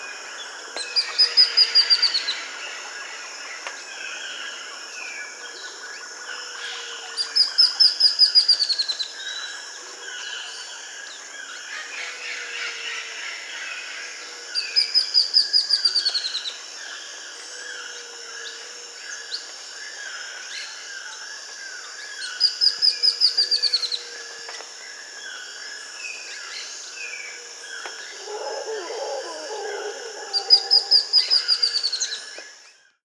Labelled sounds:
Dot-winged Antwren (Microrhopias quixensis)
- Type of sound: song
- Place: Achiote Road, Colón, Panama
- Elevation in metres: 110
- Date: 2019-01-27 09:00